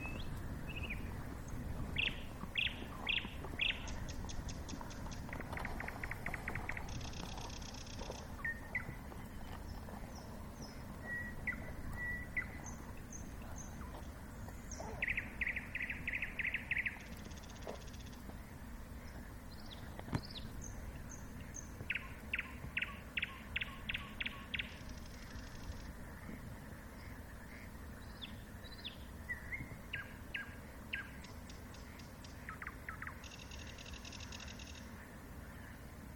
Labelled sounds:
Thrush Nightingale (Luscinia luscinia)
- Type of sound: song
- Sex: male
- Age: adult
- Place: Uckermark (near Schwedt), gryfiński, Brandenburg, Germany
- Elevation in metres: 0
- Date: 2022-05-18 02:10
- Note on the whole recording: Tascam DR-05X – recording not modified